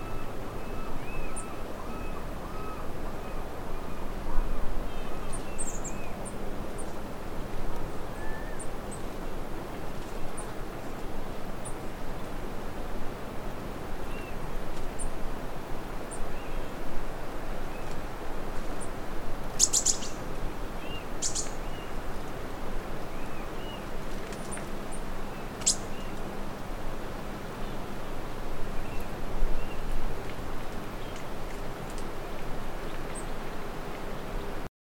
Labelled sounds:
Chestnut-backed Chickadee (Poecile rufescens)
- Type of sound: call